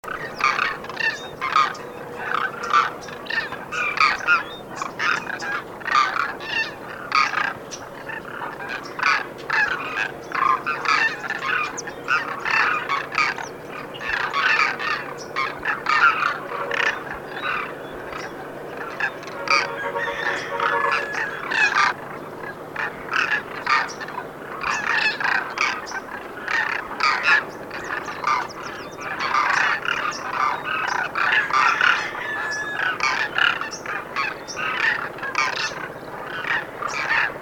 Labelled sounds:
Demoiselle Crane (Grus virgo)
- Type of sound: call
- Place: Rann Riders, India
- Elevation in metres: 30
- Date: 2012-02-25 07:40
- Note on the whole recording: A few 100 birds in dry stubble fields opposite Rann Riders Resort, Dasada